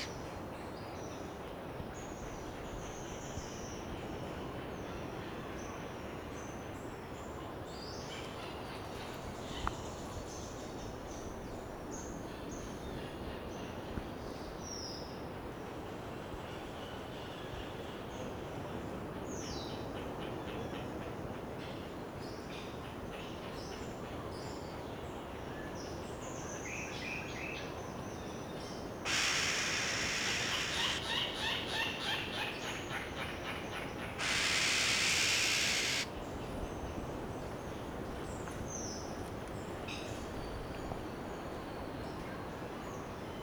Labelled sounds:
Seychelles Magpie-Robin (Copsychus sechellarum)
- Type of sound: call